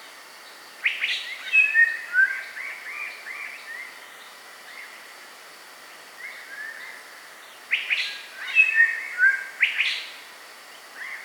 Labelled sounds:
Philippine Fairy-bluebird (Irena cyanogastra)